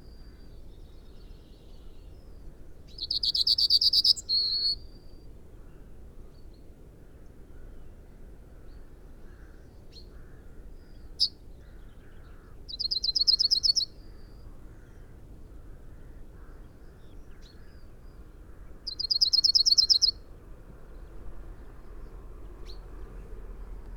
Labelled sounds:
Yellowhammer (Emberiza citrinella)